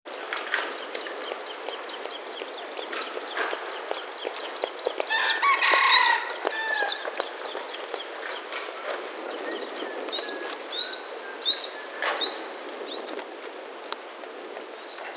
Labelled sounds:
Crested Goshawk (Accipiter trivirgatus)
- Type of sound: call
- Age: adult
- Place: Pasir Ris Park, Singapore
- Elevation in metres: 20
- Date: 2022-01-21 19:00
- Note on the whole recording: The main recorded call was of an adult bird. In the background metres away is another softly heard goshawk (1 out of 2 fledgelings)